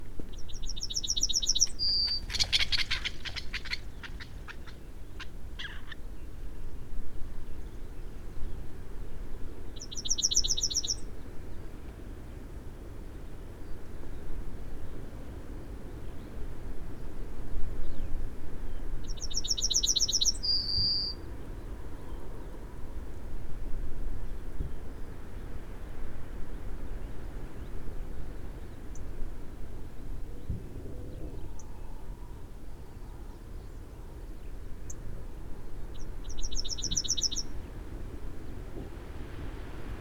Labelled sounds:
Yellowhammer (Emberiza citrinella)
- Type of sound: song
- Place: Ryedale (near West Lutton), North Yorkshire, England, United Kingdom
- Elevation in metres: 100
- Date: 2013-03-17 07:38